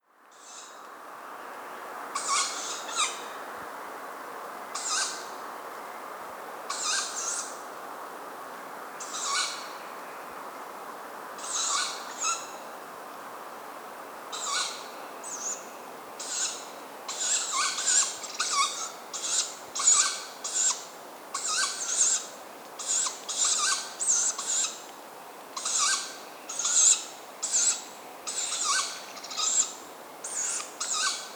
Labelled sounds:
Tawny Owl (Strix aluco)
- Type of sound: begging call
- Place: Mustavuori, Helsinki, Uusimaa, Finland
- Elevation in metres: 10
- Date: 2020-06-08 01:30